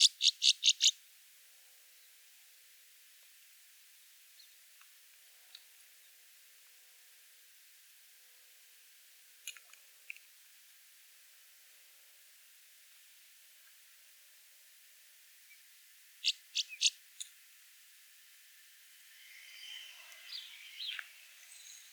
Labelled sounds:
Northern Rough-winged Swallow (Stelgidopteryx serripennis)
- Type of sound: call
- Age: adult
- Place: Topolobampo, Ahome, Sinaloa, Mexico
- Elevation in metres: 40
- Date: 2020-03-25 08:00